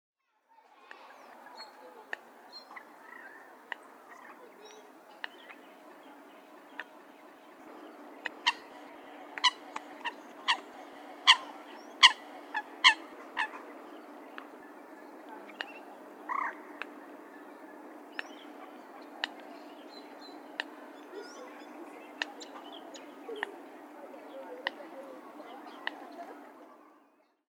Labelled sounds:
Eurasian Coot (Fulica atra)
- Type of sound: call
- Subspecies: atra
- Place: Xingyuan Lake Park, Shanghai, China
- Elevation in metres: 0
- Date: 2022-01-03 17:00
- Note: Rode VideoMic NTG